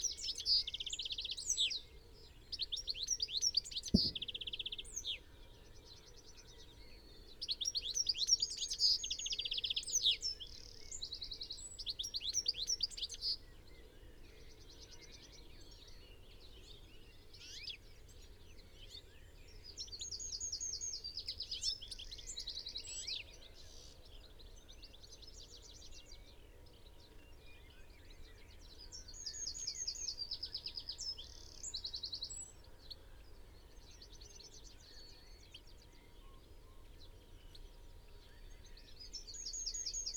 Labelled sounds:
European Goldfinch (Carduelis carduelis)
- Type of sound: flight call, song
- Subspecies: carduelis
- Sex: male
- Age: adult
- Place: Ryedale District (near Helperthorpe), North Yorkshire, England, United Kingdom
- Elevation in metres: 80
- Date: 2021-05-25 05:28